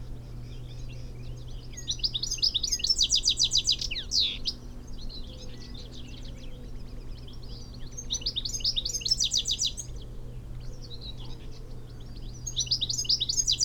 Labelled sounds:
European Goldfinch (Carduelis carduelis)